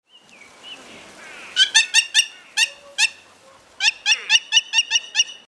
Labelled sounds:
Hamerkop (Scopus umbretta)
- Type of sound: call
- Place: Dunga, Kisumu, Kenya
- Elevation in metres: 1150
- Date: 2017-12-02 15:15